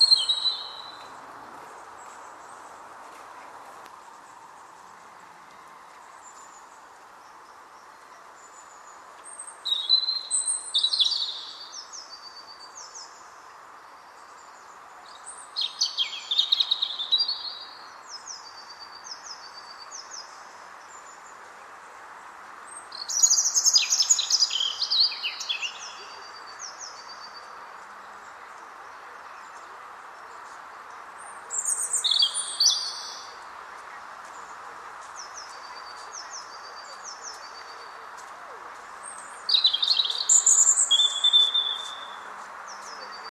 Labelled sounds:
European Robin (Erithacus rubecula)
- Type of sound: song